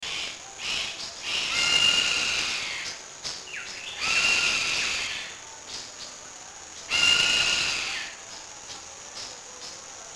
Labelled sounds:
Black Caracara (Daptrius ater)
- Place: Rio Caura, Edo. Bolivar - Las Trincheras Lodge, Venezuela
- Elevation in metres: 100
- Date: 2011-03-15
- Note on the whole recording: 2 birds calling at the border of the river for a long time